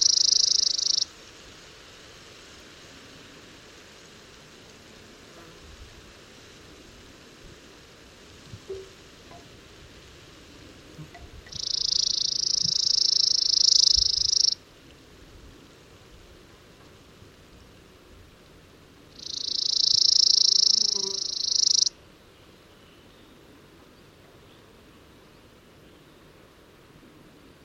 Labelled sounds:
Chipping Sparrow (Spizella passerina)
- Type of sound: song